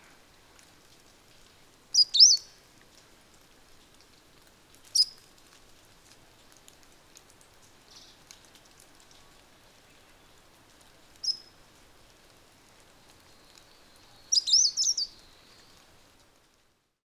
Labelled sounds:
Grey-hooded Warbler (Phylloscopus xanthoschistos)
- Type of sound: call